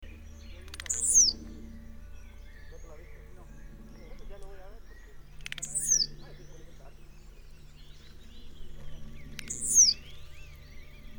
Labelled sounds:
Blue-black Grassquit (Volatinia jacarina)
- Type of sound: song
- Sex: male
- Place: Eco Finca Luna del Puente, Santa Cruz de Yojoa, Departamento de Cortés, Honduras
- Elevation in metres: 650
- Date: 2019-07-04 08:16